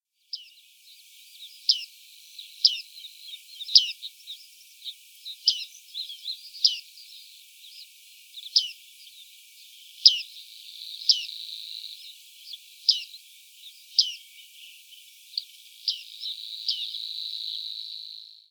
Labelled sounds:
Bearded Reedling (Panurus biarmicus)
- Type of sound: call
- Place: Egyek, Balmazújvárosi, Hajdu-Bihar, Hungary
- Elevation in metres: 90
- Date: 2013-05-08 17:36
- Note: In extended reeds with single shrubs. See forum 5966